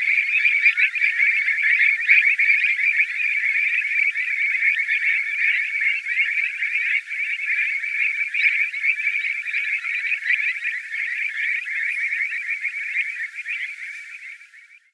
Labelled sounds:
Pied Avocet (Recurvirostra avosetta)